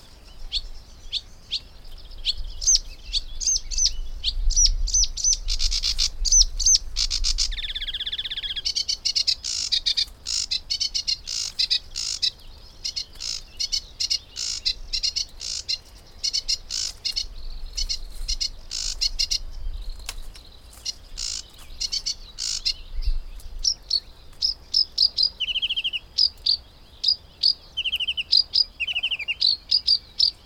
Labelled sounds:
Sedge Warbler (Acrocephalus schoenobaenus)
- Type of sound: song